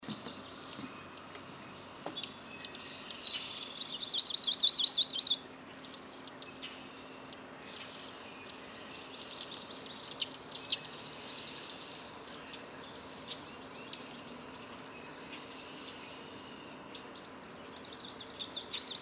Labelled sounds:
Palm Warbler (Setophaga palmarum)
- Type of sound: song
- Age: adult
- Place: Hollis, Hillsborough County, New Hampshire, United States
- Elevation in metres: 100
- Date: 2021-04-15 08:00